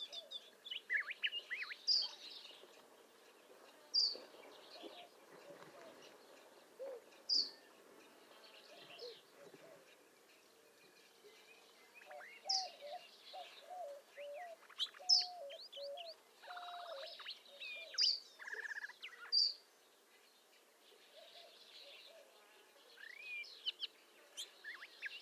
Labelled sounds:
Curve-billed Thrasher (Toxostoma curvirostre)